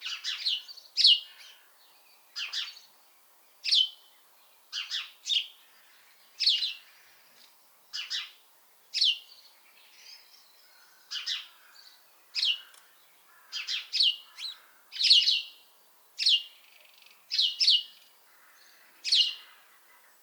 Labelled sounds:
House Sparrow (Passer domesticus)
- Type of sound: song